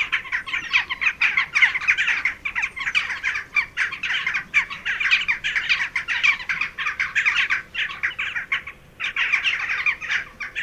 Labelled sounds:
Western Jackdaw (Coloeus monedula)
- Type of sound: call